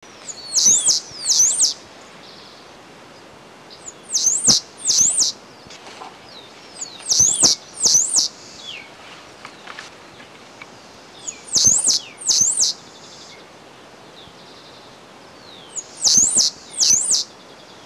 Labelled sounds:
Band-tailed Sierra Finch (Porphyrospiza alaudina)
- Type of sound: song
- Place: Huacarpay surrounding area - Cusco, Peru
- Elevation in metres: 3130
- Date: 2007-09-15 09:00